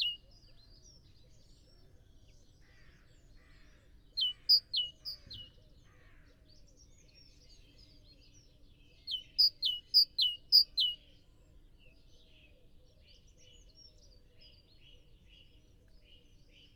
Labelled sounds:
Great Tit (Parus major)
- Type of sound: call